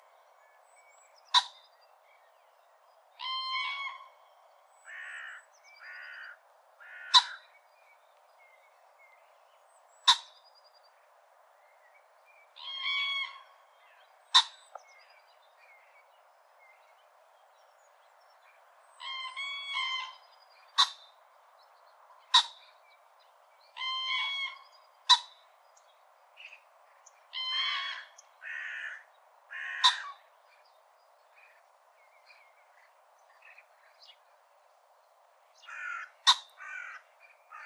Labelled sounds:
Common Pheasant (Phasianus colchicus)
- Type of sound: call
- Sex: male
- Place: Friedrichshof (bei Dannenreich) (near Heidesee), Brandenburg, Germany
- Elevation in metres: 40
- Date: 2020-03-09 06:21